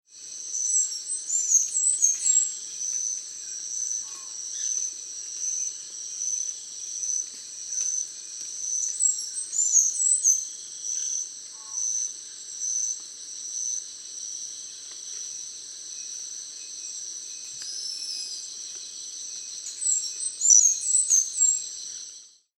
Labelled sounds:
Orange-billed Sparrow (Arremon aurantiirostris)
- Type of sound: song
- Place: La Selva biological station, Heredia, Costa Rica
- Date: 2010-03-13 10:30
- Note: (Background: Broad-billed Motmot, Chestnut-mandibled Toucan)